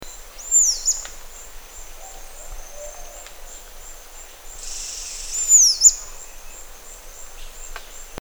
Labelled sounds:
Double-toothed Kite (Harpagus bidentatus)
- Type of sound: canto
- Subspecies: bidentatus
- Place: Abunã - Transecto 10 - MD, Porto Velho-RO, Rondônia, Brazil
- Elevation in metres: 105
- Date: 2015-11-03 07:15
- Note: remarks:Empoleirado; perch-height:25m; distance to observer:25m; habitat:Amazônia - Campinarana; recorder:Sony PCM-M10; microphone:Sennheiser ME-066; volume setting:7.; weather:Nublado